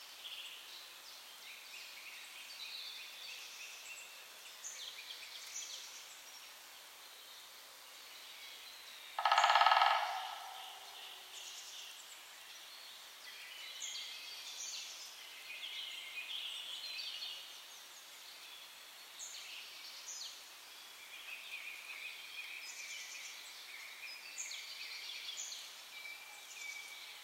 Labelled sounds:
Great Spotted Woodpecker (Dendrocopos major)
- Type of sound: drumming